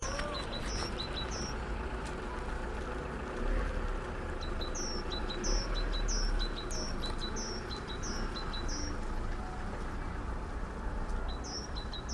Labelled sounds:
Great Tit (Parus major)
- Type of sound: song
- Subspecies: major
- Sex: male
- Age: adult
- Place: Gmina Kęty (near Kęty), Powiat oświęcimski, Małopolskie, Poland
- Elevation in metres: 280
- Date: 2022-01-19 14:40
- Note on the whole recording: traffic noise in a background